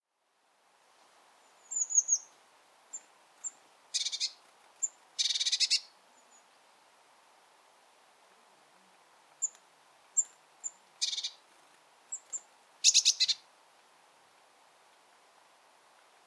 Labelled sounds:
Eurasian Blue Tit (Cyanistes caeruleus)
- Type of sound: call
- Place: Järveküla, Tarvastu Parish, Viljandi County, Estonia
- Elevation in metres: 50
- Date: 2021-01-01 10:00
- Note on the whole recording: Zerrr-calls. HPF, NR, intervals shortened